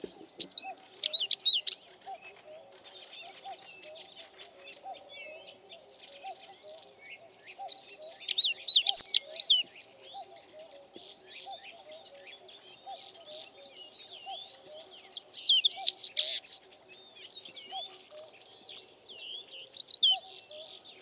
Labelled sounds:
Siberian Stonechat (Saxicola maurus)
- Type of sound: song
- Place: Mirnoye, Turukhansky District, Krasnoyarsk Krai, Russian Federation
- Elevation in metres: 20
- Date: 2017-06-06 06:00